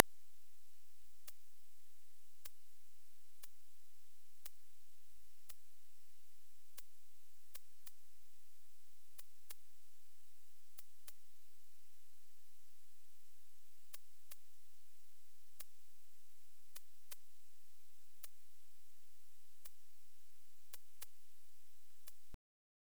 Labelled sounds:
Raymond's Bush-cricket (Yersinella raymondii)
- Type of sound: ? calling song
- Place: Baden-Württemberg, Walldorf bei Mannheim, 4 ix 2018, coll. Karsten Mosny, location:, Germany
- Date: 2018-09-11 20:38